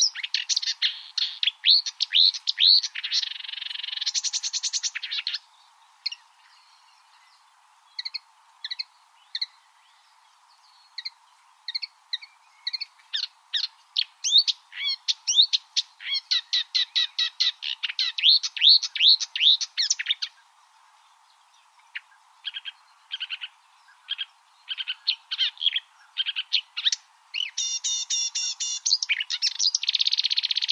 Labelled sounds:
Marsh Warbler (Acrocephalus palustris)
- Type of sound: song